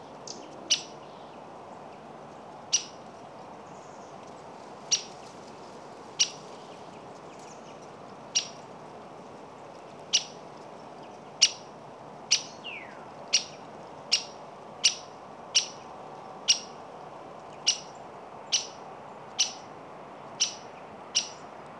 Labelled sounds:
Great Spotted Woodpecker (Dendrocopos major)
- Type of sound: call
- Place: De Gennes (near Albi), Tarn, Occitanie, France
- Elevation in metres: 190
- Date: 2020-02-12 13:50